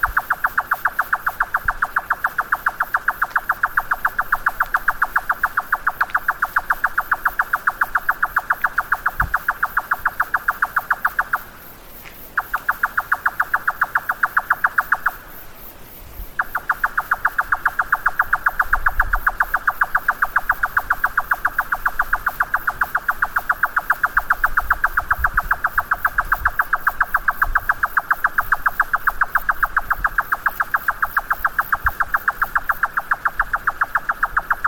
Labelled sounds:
Grey Nightjar (Caprimulgus jotaka)
- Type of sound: song